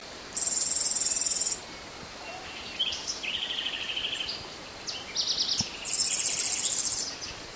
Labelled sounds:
Yellow-faced Grassquit (Tiaris olivaceus)
- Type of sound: song
- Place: Reserva El Jaguar, Jinotega, Nicaragua
- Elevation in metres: 1300
- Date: 2016-02-24 06:30